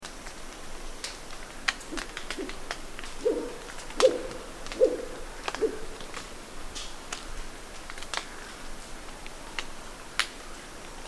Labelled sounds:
Mottled Owl (Strix virgata)
- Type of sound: song
- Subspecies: centralis
- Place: Quetzal Camp, El Triunfo, Chiapas, Mexico
- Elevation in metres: 2000
- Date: 2015-03-14 05:00
- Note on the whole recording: Distant natural calls. Same bird as XC256290, XC256291